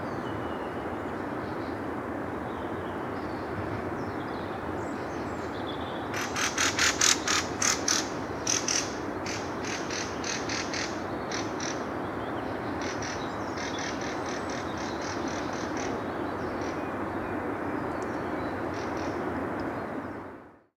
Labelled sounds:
Fieldfare (Turdus pilaris)
- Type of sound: call